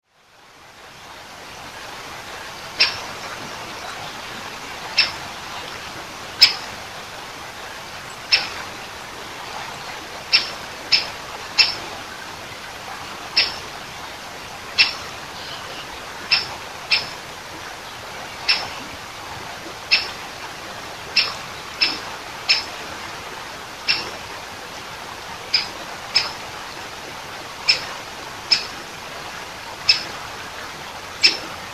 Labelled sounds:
Great Spotted Woodpecker (Dendrocopos major)
- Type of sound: call
- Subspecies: pinetorum
- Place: Lippitte, Strelcha, Pazardzhik Province, Bulgaria
- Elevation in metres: 480
- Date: 2015-12-30 16:13